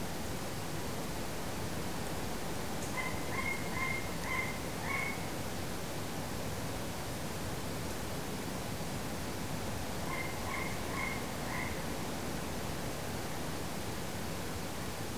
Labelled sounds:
Long-eared Owl (Asio otus)
- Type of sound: call